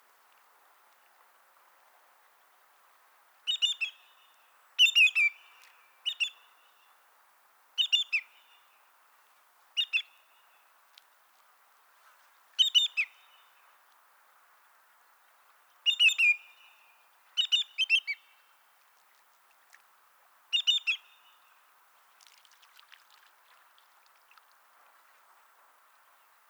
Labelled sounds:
Greater Yellowlegs (Tringa melanoleuca)
- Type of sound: call
- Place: Smith Bybee Wetlands, North Portland, Multnomah County, Oregon, United States
- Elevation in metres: 0
- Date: 2021-09-06 11:19